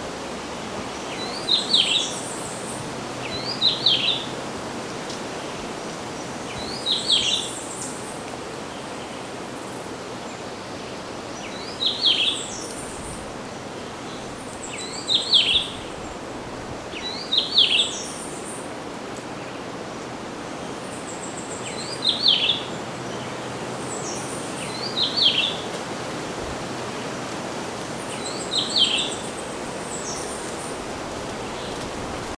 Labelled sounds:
Puerto Rican Vireo (Vireo latimeri)
- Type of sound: song